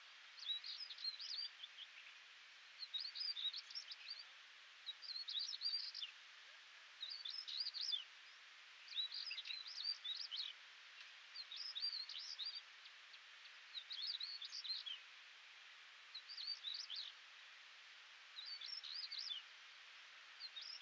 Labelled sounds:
European Stonechat (Saxicola rubicola)
- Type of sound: song